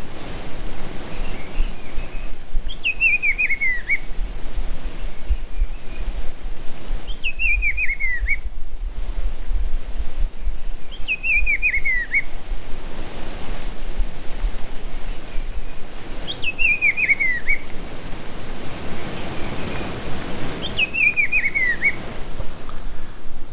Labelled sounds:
Black-billed Peppershrike (Cyclarhis nigrirostris)
- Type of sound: song